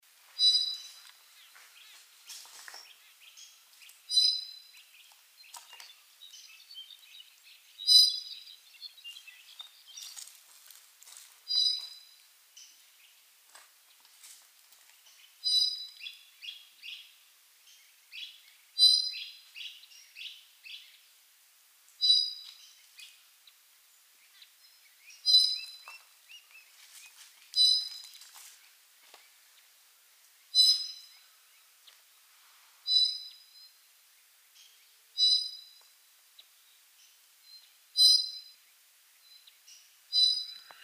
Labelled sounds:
Brown-backed Solitaire (Myadestes occidentalis)
- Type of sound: call
- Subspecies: occidentalis
- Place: REMM-- El Chalate Grande, Sonora, MX, Mexico
- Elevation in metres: 600
- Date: 2014-12-14 08:24
- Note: call of bird on wintering grounds; Arroyo Palmarito